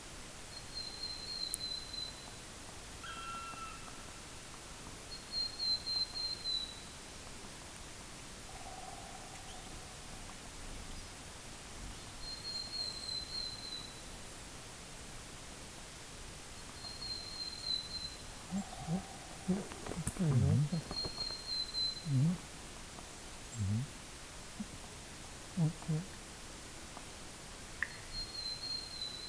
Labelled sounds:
Willow Tit (Poecile montanus)
- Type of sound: song